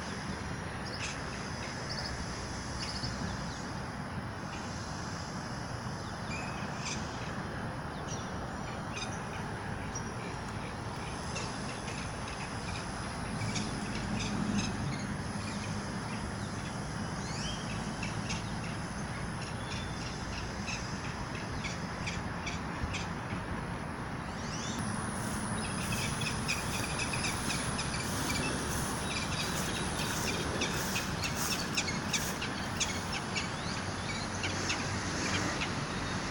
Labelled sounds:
Peregrine Falcon (Falco peregrinus)
- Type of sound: song